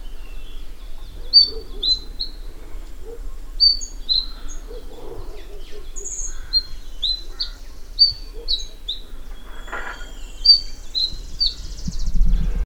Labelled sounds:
Rufous-gorgeted Flycatcher (Ficedula strophiata)
- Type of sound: song